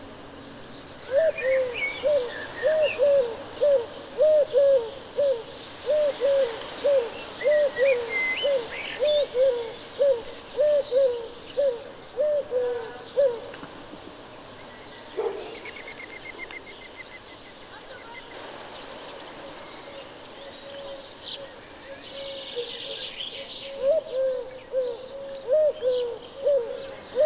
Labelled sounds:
Eurasian Collared Dove (Streptopelia decaocto)
- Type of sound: song
- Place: Neuilly-la-Forêt, Calvados, Normandie, France
- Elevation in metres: 30
- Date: 2019-04-28 16:30